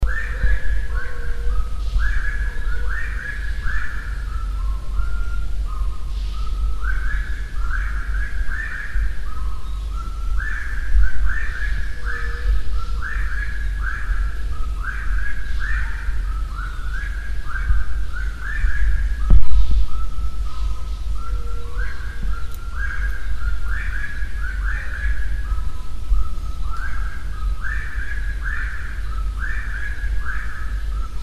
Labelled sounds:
Slaty-breasted Wood Rail (Aramides saracura)
- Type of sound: duet, song
- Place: Sítio do Cervo, Miracatú-SP, Brazil
- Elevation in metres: 50
- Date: 2008-07-30 07:30
- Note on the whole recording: Recorded by riverbank